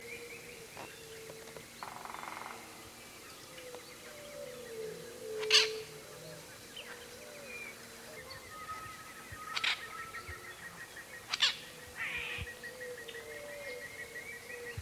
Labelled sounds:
Pale-crested Woodpecker (Celeus lugubris)
- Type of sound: call, drumming
- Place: Pantanal, Pixaim area, Mato Grosso, Brazil
- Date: 2005-07-31 06:30
- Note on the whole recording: ID certainty 100%. (Archiv. tape 378 side B track 18 seq. A)